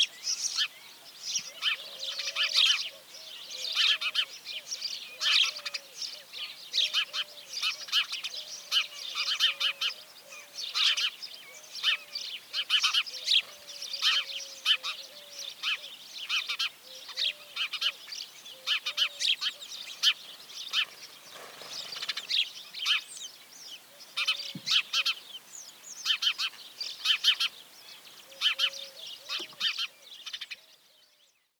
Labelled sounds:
House Sparrow (Passer domesticus)